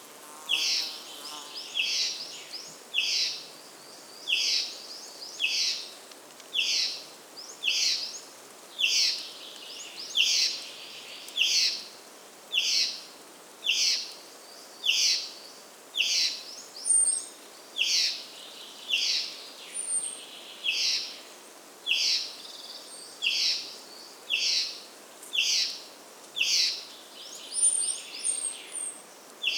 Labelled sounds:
Common Chaffinch (Fringilla coelebs)
- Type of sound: call